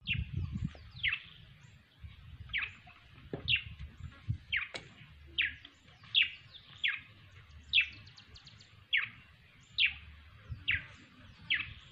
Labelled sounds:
Northern Grey-headed Sparrow (Passer griseus)
- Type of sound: call
- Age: adult
- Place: Mandegee farm, oloitoktok, Kenya
- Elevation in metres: 1500
- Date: 2022-01-16 9:20
- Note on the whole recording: on a fence post